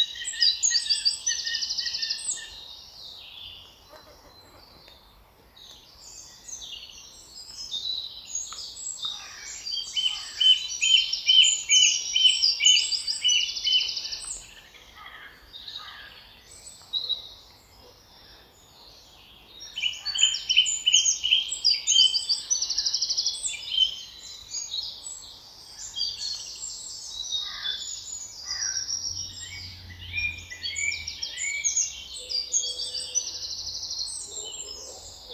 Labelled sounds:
Song Thrush (Turdus philomelos)
- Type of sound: song